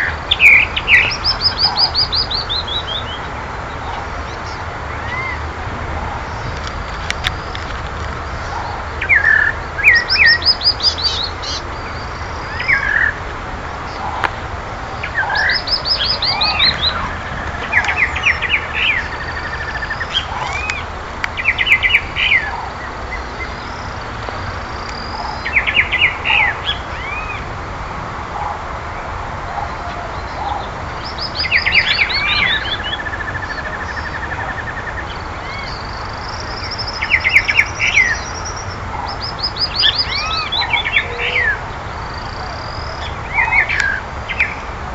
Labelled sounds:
Tropical Gnatcatcher (Polioptila plumbea)
- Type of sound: song